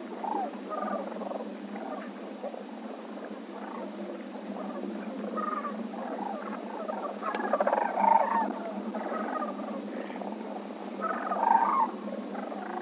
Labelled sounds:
Sandhill Crane (Antigone canadensis)
- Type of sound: call